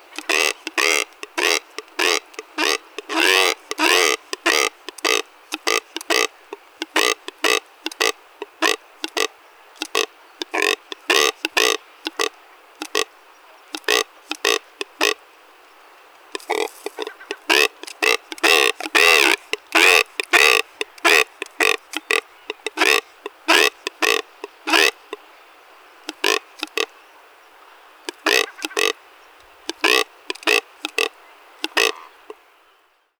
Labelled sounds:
European Shag (Gulosus aristotelis)